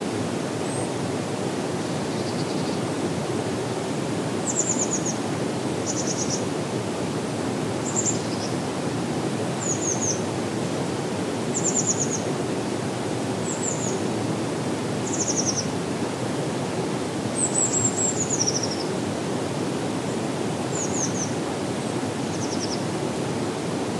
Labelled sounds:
Eurasian Blue Tit (Cyanistes caeruleus)
- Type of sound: call
- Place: Germany Augsburg, Siebentischwald, (Maglaue), Germany
- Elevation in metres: 500
- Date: 2012-11-15